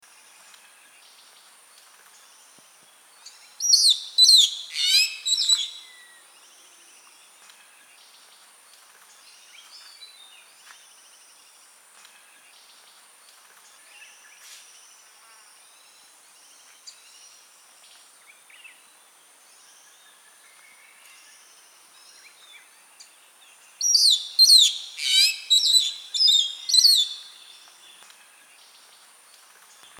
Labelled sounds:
Brown-headed Parrot (Poicephalus cryptoxanthus)
- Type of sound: song
- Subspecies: tanganyikae
- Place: Ngezi Forest, Pemba, Tanzania
- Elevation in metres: 30
- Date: 2017-10-19 17:13